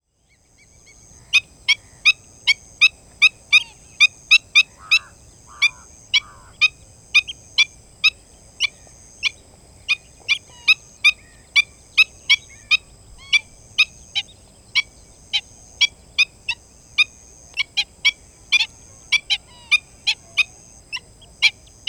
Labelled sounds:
Black-winged Stilt (Himantopus himantopus)
- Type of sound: alarm call
- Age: adult
- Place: Hanchinal, Bijapur, Karnataka, India
- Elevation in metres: 550
- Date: 2019-12-27 07:41